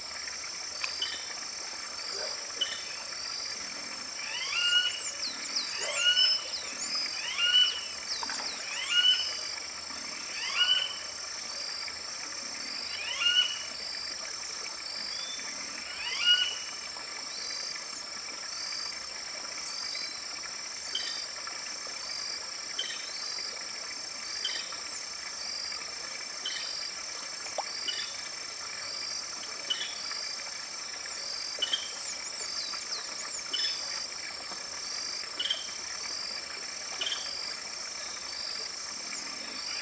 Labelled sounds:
Blackish Rail (Pardirallus nigricans)
- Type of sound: song